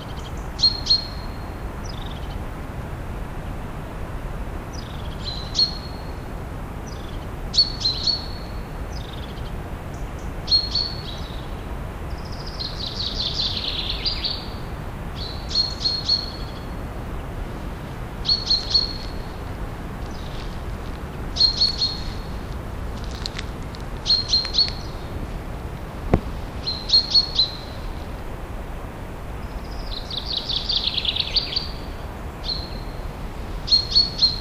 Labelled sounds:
Common Chaffinch (Fringilla coelebs)